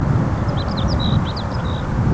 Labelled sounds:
Bell's Sparrow (Artemisiospiza belli)
- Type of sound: song
- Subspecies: canescens
- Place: Piute Ponds, Los Angeles County, California, United States
- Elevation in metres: 700
- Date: 2013-01-26 10:36
- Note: Recorded at the west entrance to the Piute Ponds along Avenue C. Noise from nearby highway 14 is also audible